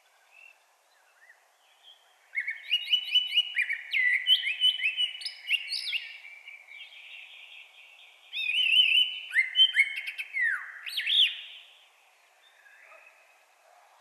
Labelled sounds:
Chinese Blackbird (Turdus mandarinus)